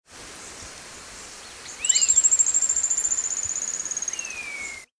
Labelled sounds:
Olivaceous Piculet (Picumnus olivaceus)
- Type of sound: song
- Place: Juntas, Tolima, Colombia
- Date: 2010-01-04 07:30